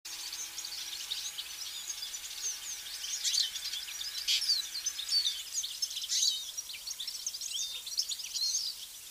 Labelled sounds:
Eurasian Siskin (Spinus spinus)
- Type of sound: flight call
- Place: refugio de la serpiente, estepa, Sevilla, Andalucía, Spain
- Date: 2015-12-21